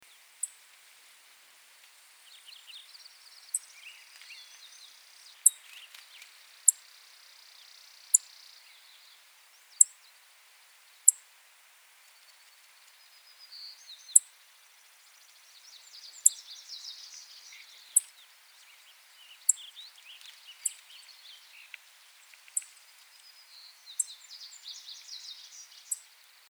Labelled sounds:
Chipping Sparrow (Spizella passerina)
- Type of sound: call
- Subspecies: arizonae
- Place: Keenes Horse Camp/ Muddy Meadows Area, Skamania County, Washington, United States
- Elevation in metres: 1300
- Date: 2015-06-17 17:05